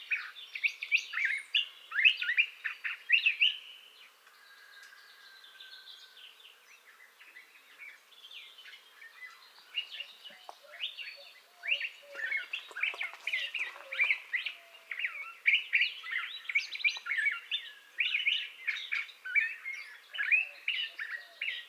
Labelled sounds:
Curve-billed Thrasher (Toxostoma curvirostre)